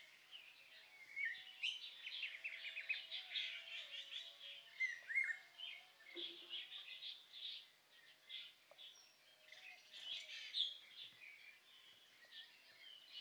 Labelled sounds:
Chinese Blackbird (Turdus mandarinus)
- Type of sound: song